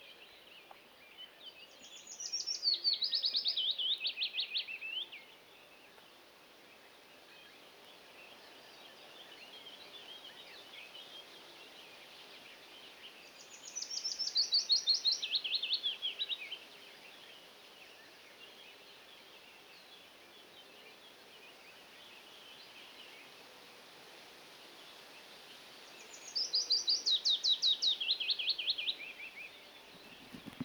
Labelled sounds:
Willow Warbler (Phylloscopus trochilus)
- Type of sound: song
- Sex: male
- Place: Gmina Ryczywół (near Lipa-Bagna), Oborniki County, Greater Poland Voivodeship, Poland
- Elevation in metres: 70
- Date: 2021-06-23 09:00